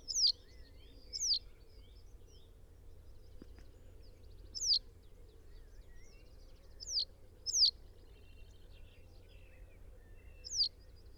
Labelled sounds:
Common Reed Bunting (Emberiza schoeniclus)
- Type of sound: call